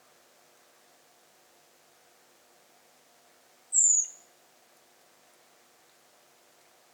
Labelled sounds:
Redwing (Turdus iliacus)
- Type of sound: nocturnal flight call
- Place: Wijk bij Duurstede, Utrecht, Netherlands
- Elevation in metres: 4
- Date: 2020-03-17 01:32
- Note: Nocturnal migration. Recorded from backyard. Olympus LS12 with 2 Primo EM172 mics. An unintended recorder setting produced a lot of noise, therefore the recording was edited in Audacity: high pass filter (1.5 kHz) and noise reduced (12 dB, sensitivity 6)